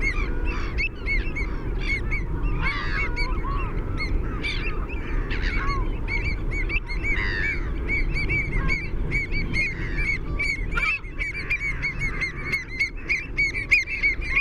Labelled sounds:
Pied Avocet (Recurvirostra avosetta)
- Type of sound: call